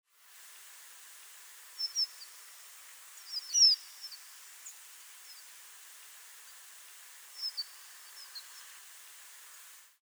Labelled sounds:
Horned Lark (Eremophila alpestris)
- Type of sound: flight call
- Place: Réserve nationale de faune du cap Tourmente, La Côte-de-Beaupré, Québec, Canada
- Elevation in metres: 0
- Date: 2014-10-25 09:28